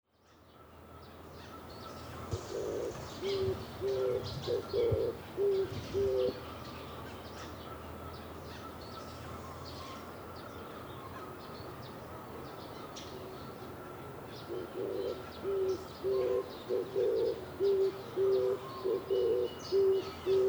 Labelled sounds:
Oriental Turtle Dove (Streptopelia orientalis)
- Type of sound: call, song
- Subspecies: agricola
- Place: Bonday, Paro, Bhutan
- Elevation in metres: 2200
- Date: 2016-05-19 06:30
- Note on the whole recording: Also a harsh throat sound and wing flapping when chasing another oriental in the tree. Mono. Røde NTG-3/MixPre-3. Subspecies after Rasmussen and Anderton